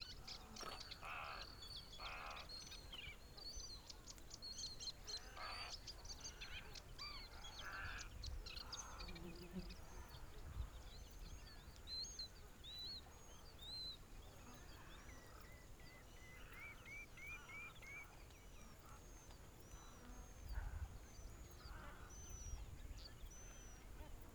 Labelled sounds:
Moustached Warbler (Acrocephalus melanopogon)
- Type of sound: song
- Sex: male
- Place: Madinatal Umran, Al-Ahsa, Eastern Province, Saudi Arabia
- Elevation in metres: 110
- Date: 2021-10-15 07:30